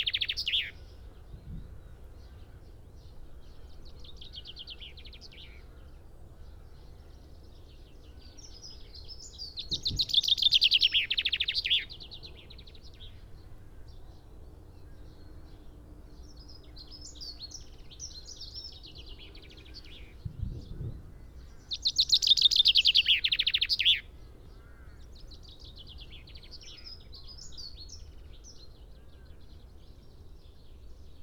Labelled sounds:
Common Chaffinch (Fringilla coelebs)
- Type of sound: song